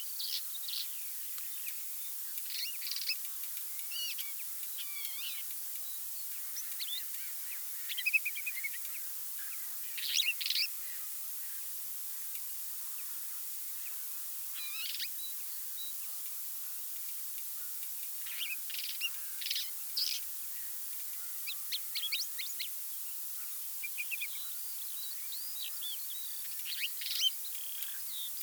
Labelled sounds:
Red-backed Shrike (Lanius collurio)
- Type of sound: imitation, song
- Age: adult
- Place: Raistinger Wiesen, near Raisting, Oberbayern, Bayern, Germany
- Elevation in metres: 550
- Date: 2022-05-01 08:41
- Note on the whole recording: An exciting recording in a Whinchat protection area. While I were looking for Whinchats a for me hidden bird, probably in a bush, began to sing. Very variously, harsh, with many imitations, often repeating its motives, very long. After forum discussion: My first impression - Red-backed Shrike, Lanius collurio - was - as often - the right. Thanks to Ulf Elman